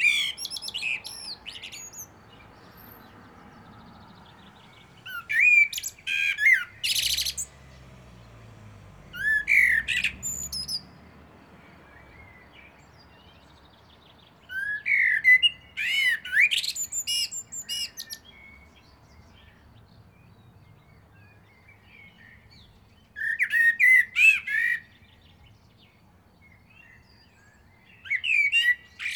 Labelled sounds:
Common Blackbird (Turdus merula)
- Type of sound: song